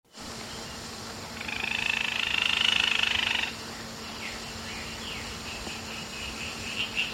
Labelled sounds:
Golden-olive Woodpecker (Colaptes rubiginosus)
- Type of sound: call
- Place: RNA Hormiguero de Torcoroma, Ocaña, Norte de Santander, Colombia
- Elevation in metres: 1660
- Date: 2007-05-11
- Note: call in response to playback of drumming, see XC16693